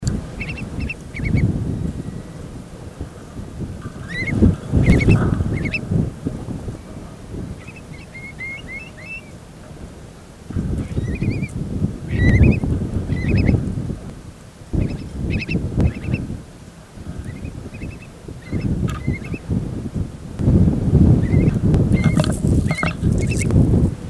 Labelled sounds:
Long-billed Curlew (Numenius americanus)
- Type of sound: call, song
- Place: Comanche National Grassland, Campo, Colorado, United States
- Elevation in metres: 600
- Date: 2010-04-24
- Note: A bit windy out here on the plains